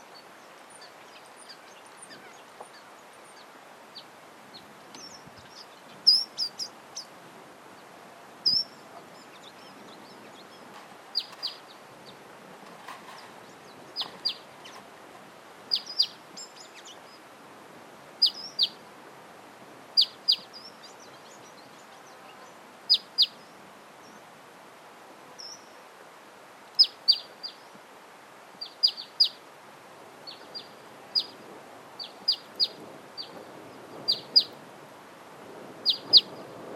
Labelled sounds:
Malachite Sunbird (Nectarinia famosa)